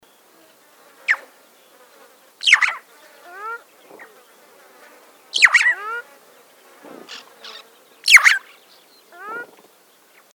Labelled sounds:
Red-billed Chough (Pyrrhocorax pyrrhocorax)
- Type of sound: call
- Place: Elsen Tasarkhai wetland, Tariat, Arkhangai, Mongolia
- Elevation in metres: 2100
- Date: 2018-06-17 17:11